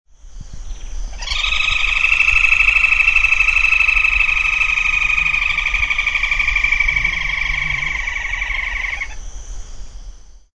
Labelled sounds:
Black-banded Crake (Laterallus fasciatus)
- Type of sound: song
- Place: Otorongo Lodge, Loreto, Peru
- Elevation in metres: 100
- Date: 2010-06-02 10:45
- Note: After playback. 2 birds seen